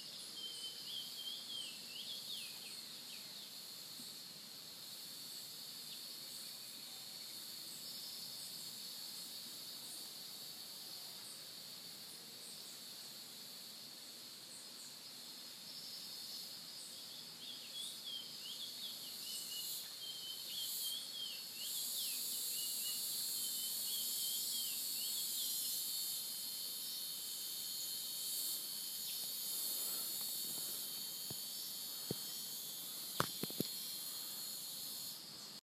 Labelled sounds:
Chestnut-bellied Seed Finch (Sporophila angolensis)
- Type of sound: song